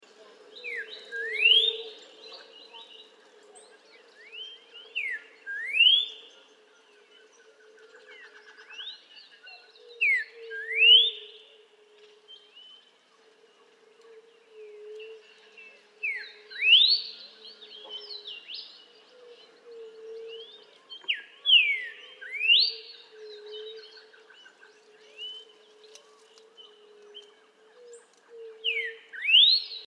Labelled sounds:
Cinnamon-bellied Saltator (Saltator grandis)
- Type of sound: song
- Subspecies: vigorsii
- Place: Panuco Road, Sinaloa, Mexico
- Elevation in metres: 600
- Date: 2019-04-22 07:27
- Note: different from any recorded earlier